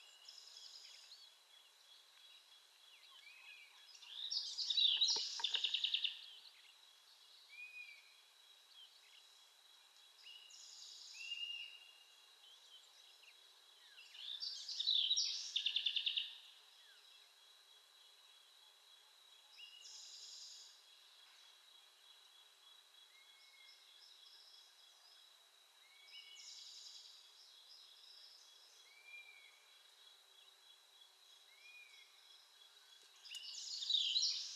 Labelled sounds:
House Wren (Troglodytes aedon)
- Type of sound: song